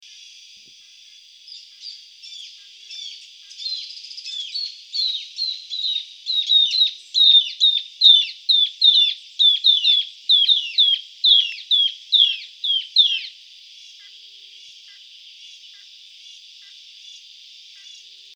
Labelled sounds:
Orange-eyed Thornbird (Phacellodomus erythrophthalmus)
- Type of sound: song
- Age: adult
- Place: PNM Sta. Cecília do Ingá, Volta Redonda, RJ, Brazil
- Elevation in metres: 460
- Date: 2019-12-27 07:54